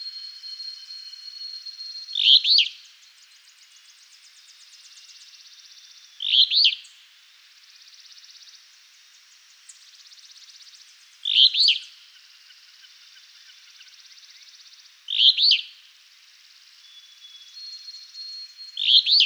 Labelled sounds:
Alder Flycatcher (Empidonax alnorum)
- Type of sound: song